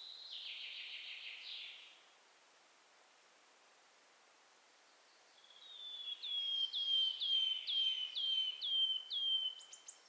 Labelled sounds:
Wood Warbler (Phylloscopus sibilatrix)
- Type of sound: song